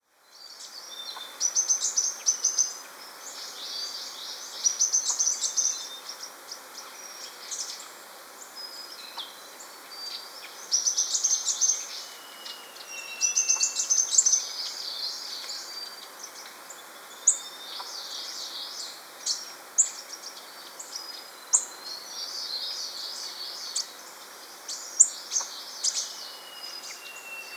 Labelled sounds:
Green-tailed Sunbird (Aethopyga nipalensis)
- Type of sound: call
- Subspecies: angkanensis
- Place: Doi Inthanon National Park, Summit, Thailand
- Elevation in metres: 2500
- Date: 2021-03-27 08:38